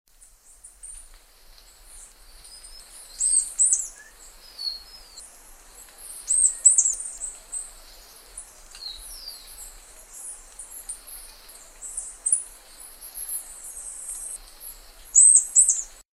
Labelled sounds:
Tawny-rumped Tyrannulet (Phyllomyias uropygialis)
- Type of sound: song
- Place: Siberia near Comarapa, Santa Cruz, Bolivia
- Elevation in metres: 2400
- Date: 1994-12-24 09:30
- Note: ID certainty 100%. (Archiv. tape 26 side A track 39 seq. A)